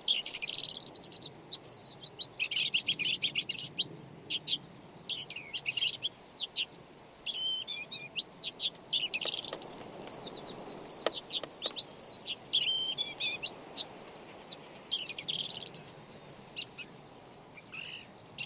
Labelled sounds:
Red-backed Shrike (Lanius collurio)